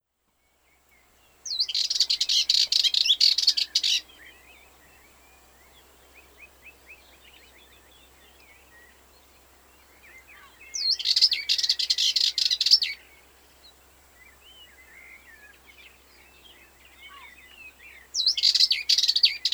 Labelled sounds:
Sardinian Warbler (Curruca melanocephala)
- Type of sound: song
- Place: Sentina Natural Regional Reserve, San Benedetto del Tronto, AP, Italy
- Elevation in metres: 0
- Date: 2018-05-28 16:30
- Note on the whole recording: Singing from a Blackberry bush near a reed bed, on its breeding ground